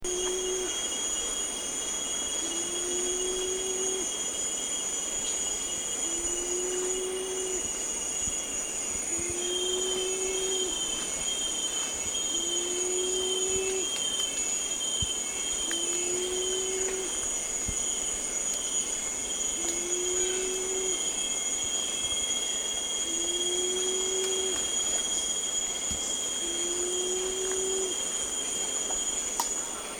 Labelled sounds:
Scaled Ground Cuckoo (Neomorphus squamiger)
- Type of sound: song
- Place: Cristalino Jungle Lodge, MT, Brazil
- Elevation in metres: 260
- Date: 2013-09-03 10:00
- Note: Vocalizing from at least 3 meters up in dense terra firme forest close to an army ant swarm